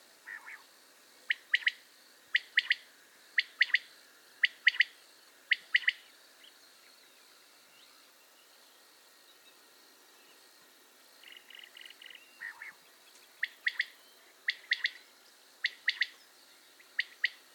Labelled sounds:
Common Quail (Coturnix coturnix)
- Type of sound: song
- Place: Saint-Lucien, Yvelines, Île-de-France, France
- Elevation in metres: 140
- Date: 2020-06-15 21:00